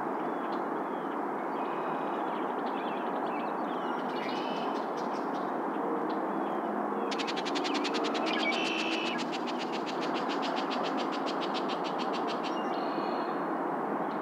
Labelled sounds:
Bullock's Oriole (Icterus bullockii)
- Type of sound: song